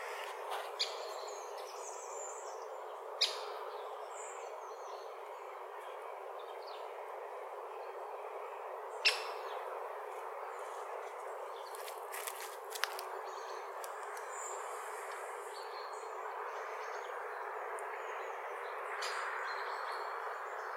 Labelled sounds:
Great Spotted Woodpecker (Dendrocopos major)
- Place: Bobingen / Schwettinger -in Bayern, Germany
- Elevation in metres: 516
- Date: 2018-10-15